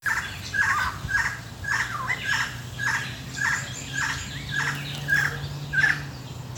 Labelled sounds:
Helmeted Friarbird (Philemon buceroides)
- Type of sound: duet, imitation
- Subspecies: gordoni
- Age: adult
- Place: Charles Darwin University, Darwin Municipality, Northern Territory, Australia
- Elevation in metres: 10
- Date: 2021-05-29 10:46
- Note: this duet of a presumed male/female pair resembles the duet of Chestnut Rail, or rather the duet of the Chestnut Rail heard from afar; I believe this is mimicry as I have heard it numerous times by singles or pairs of Helmeted Friarbirds in the same mangrove patch where Chestnut Rails can be heard calling every day; this could easily be mistaken for Chestnut Rail, especially if attenuated by distance and intervening foliage